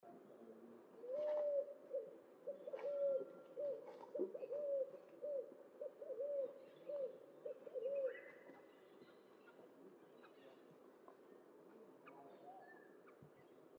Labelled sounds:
Red-billed Pigeon (Patagioenas flavirostris)
- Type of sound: song
- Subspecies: flavirostris
- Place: Paval, Chiapas, Mexico
- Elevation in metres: 400
- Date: 2015-03-28 17:01
- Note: 1st recording of this individual; from the canopy